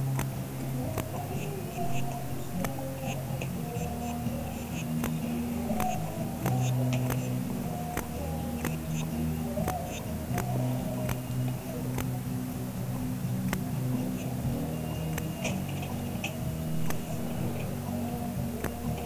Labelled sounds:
Poecilimon inflatus
- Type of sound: calling song